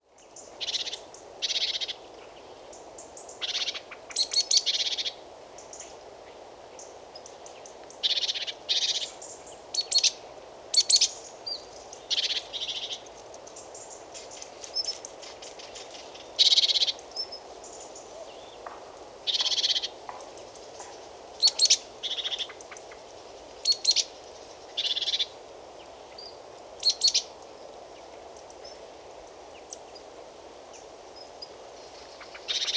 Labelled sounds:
Great Tit (Parus major)
- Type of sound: alarm call, call
- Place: Yumurtalık Lagünleri Milli Parkı (Halep çamı ormanı), Adana, Turkey
- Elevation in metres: 0
- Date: 2020-12-27 10:00
- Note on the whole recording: High-pass filtered (750Hz, 12dB). r05 + pro mini parabolic